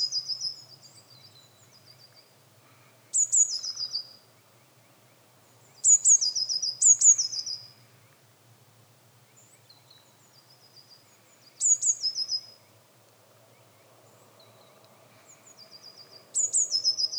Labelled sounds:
Eurasian Blue Tit (Cyanistes caeruleus)
- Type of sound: song